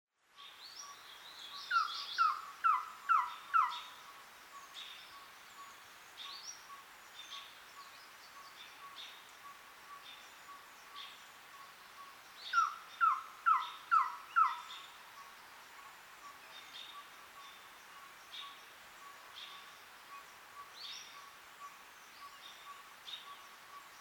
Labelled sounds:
Mountain Trogon (Trogon mexicanus)
- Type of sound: song
- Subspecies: clarus
- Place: Cascada Cusarare, Creel, Chihuahua, Mexico
- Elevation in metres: 2150
- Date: 2011-06-26 08:55
- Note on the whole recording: Natural song from male